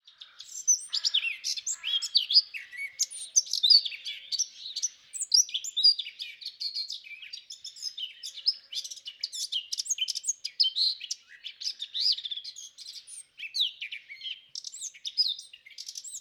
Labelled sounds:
Eurasian Blackcap (Sylvia atricapilla)
- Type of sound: song
- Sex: male
- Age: adult
- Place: Chassey, Côte-d'Or, Bourgogne-Franche-Comté, France
- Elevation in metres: 380
- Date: 2021-04-06 09:17